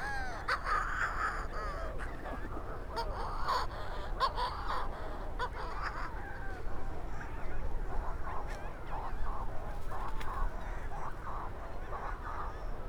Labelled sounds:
Manx Shearwater (Puffinus puffinus)